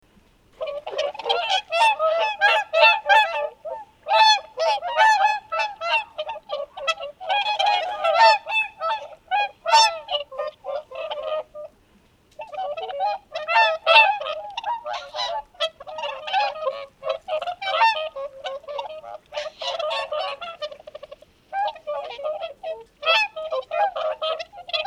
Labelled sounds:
Whooper Swan (Cygnus cygnus)
- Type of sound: call
- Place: Odaito Rest Area, Hokkaido, Japan
- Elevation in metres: 0
- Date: 2013-12-29 08:00
- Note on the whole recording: natural vocalizations; calls from a flock of a hundred or so swans sitting on the ice on a mostly frozen estuary